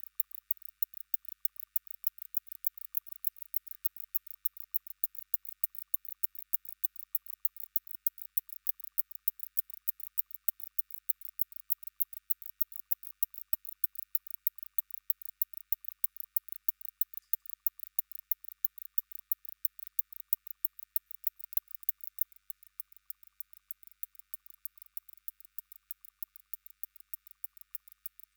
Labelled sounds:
Hvar Saw Bush-cricket (Barbitistes kaltenbachi)
- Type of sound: ? calling song